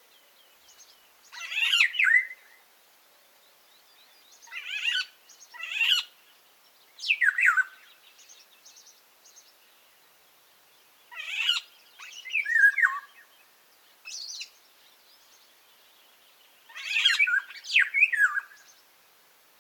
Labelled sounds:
Eurasian Golden Oriole (Oriolus oriolus)
- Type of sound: song